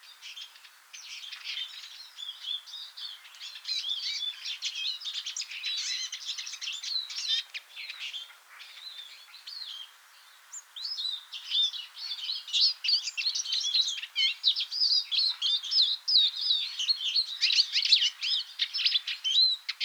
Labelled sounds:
Eurasian Siskin (Spinus spinus)